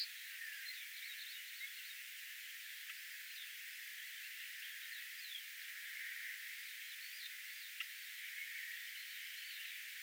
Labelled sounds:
Yellowhammer (Emberiza citrinella)
- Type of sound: call
- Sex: male
- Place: Augsburg, Siebenbrunn, Siebenbrunner Wiese, Germany
- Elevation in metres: 500
- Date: 2016-07-06 09:00
- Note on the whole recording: at the edge of mixed forest in a bush of a large meadow (mainly agriculturally unused) - sound was trapped